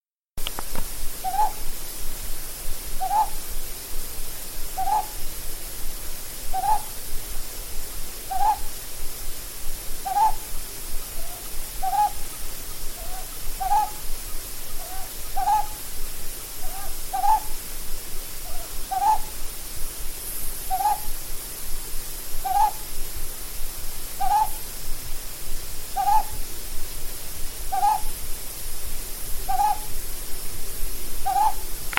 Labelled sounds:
Ryukyu Scops Owl (Otus elegans)
- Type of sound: call
- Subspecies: interpositus
- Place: Minami-Daito Island, Japan
- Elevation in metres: 10
- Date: 2014-06-03 19:30